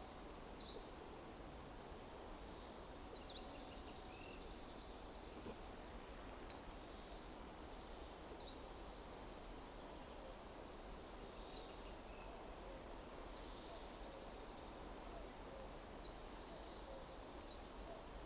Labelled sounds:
Yellow-browed Warbler (Phylloscopus inornatus)
- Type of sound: song